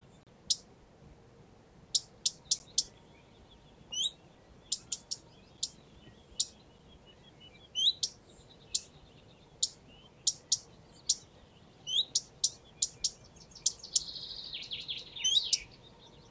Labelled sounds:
Common Redstart (Phoenicurus phoenicurus)
- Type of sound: alarm call, call
- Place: Oder-Spree (near Spreenhagen), Brandenburg, Germany
- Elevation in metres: 40
- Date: 2015-05-31 06:05